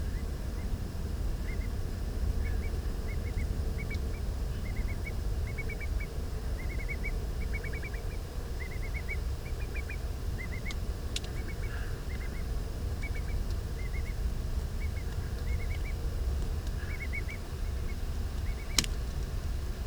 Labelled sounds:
Hudsonian Whimbrel (Numenius hudsonicus)
- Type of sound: nocturnal flight call
- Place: Township Of Cavan Monaghan (near Millbrook), Peterborough County, Ontario, Canada
- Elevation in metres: 260
- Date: 2022-07-28 04:00
- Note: Whimbrels recorded at 2:45 a.m. (separate XC entry) and 4:10 a.m. so two separate flocks separated by 85 minutes